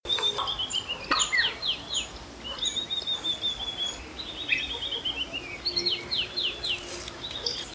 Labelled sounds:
Masked Gnatcatcher (Polioptila dumicola)
- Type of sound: song
- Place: Setor Samambaia, mata seca, perto da UFG-Agronomia, Goiânia-Goiás, Brazil
- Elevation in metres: 750
- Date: 2019-09-15 6:24